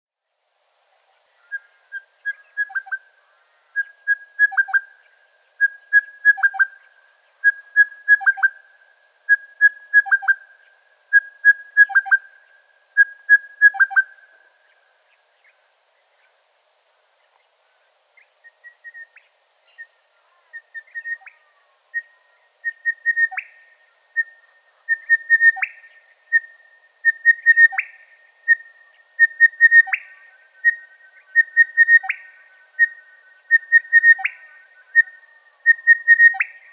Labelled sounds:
Crested Bellbird (Oreoica gutturalis)
- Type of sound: song
- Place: Paroo Darling National Park, New South Wales, Australia
- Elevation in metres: 120
- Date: 2020-08-27 08:00